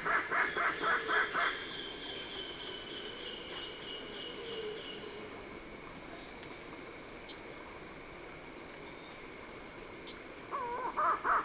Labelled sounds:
Invisible Rail (Habroptila wallacii)
- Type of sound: song